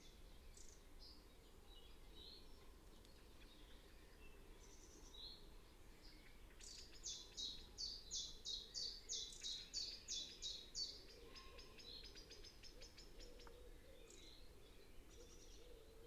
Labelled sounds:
Eurasian Blackcap (Sylvia atricapilla)
- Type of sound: song